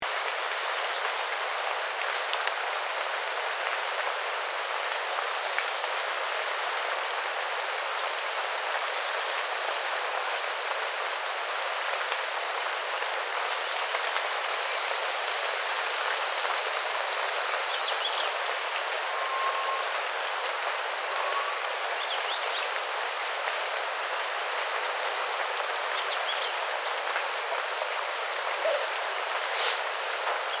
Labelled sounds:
Green-and-gold Tanager (Tangara schrankii)
- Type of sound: call
- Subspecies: schrankii
- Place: Yasuní Research Station, Parque Nacional Yasuní, Orellana, Ecuador
- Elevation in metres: 280
- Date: 2008-01-06 08:50